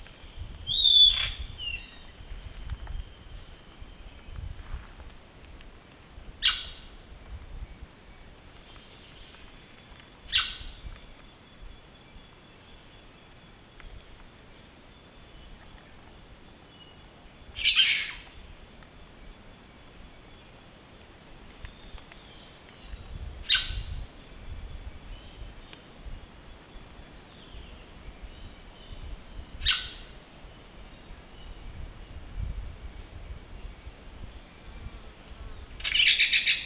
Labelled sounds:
Tooth-billed Bowerbird (Scenopoeetes dentirostris)
- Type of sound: song